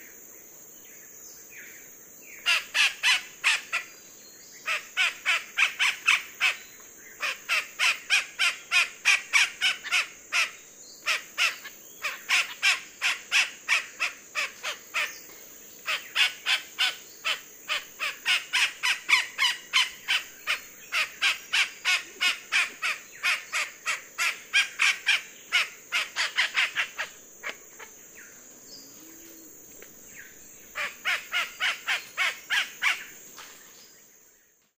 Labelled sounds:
Mao (Gymnomyza samoensis)
- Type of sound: alarm call